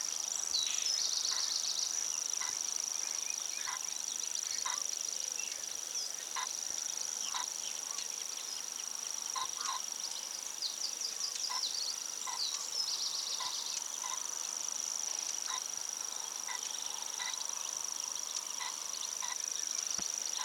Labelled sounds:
Common Grasshopper Warbler (Locustella naevia)
- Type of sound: song